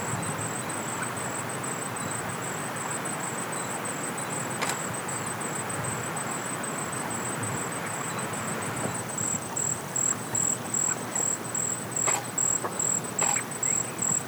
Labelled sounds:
Palkachupa Cotinga (Phibalura boliviana)
- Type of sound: call